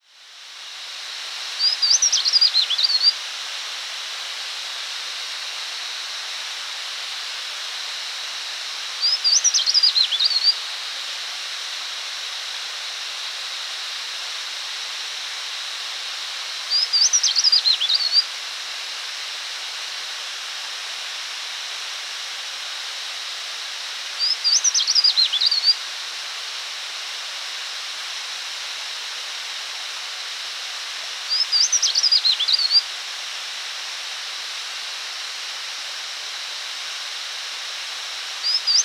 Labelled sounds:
Scaly-breasted Cupwing (Pnoepyga albiventer)
- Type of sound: song
- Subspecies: albiventer
- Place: Lumle - Landruk Road (near Lumle), Kaski, Gandaki Province, Nepal
- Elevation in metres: 1500
- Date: 2023-10-30 10:56
- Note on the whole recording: Damp, thick vegetation on a small island within a waterfall